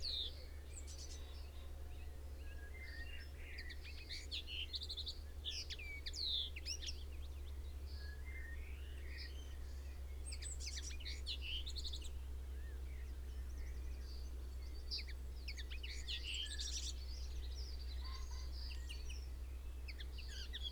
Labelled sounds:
Common Linnet (Linaria cannabina)
- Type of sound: song